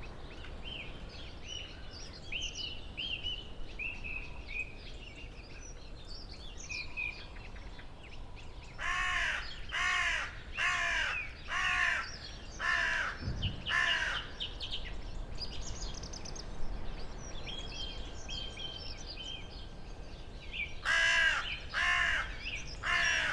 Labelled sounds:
Carrion Crow (Corvus corone)